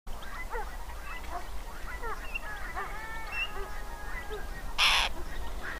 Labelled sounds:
Black-winged Kite (Elanus caeruleus)
- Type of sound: call, flight call
- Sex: female, male
- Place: espartinas, sevilla, andalucía, Spain
- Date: 2017-01-07